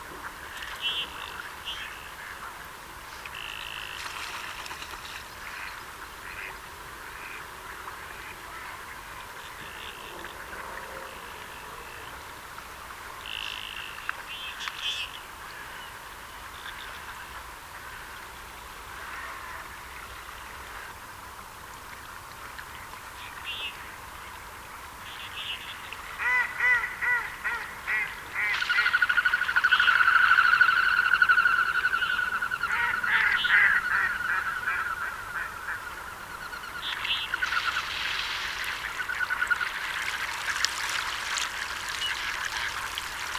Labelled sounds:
Common Goldeneye (Bucephala clangula)
- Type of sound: song